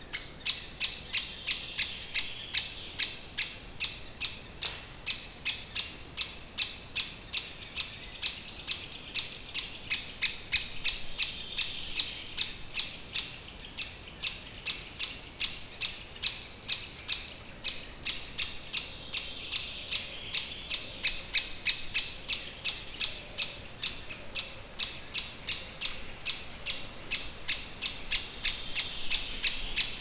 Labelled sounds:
Great Spotted Woodpecker (Dendrocopos major)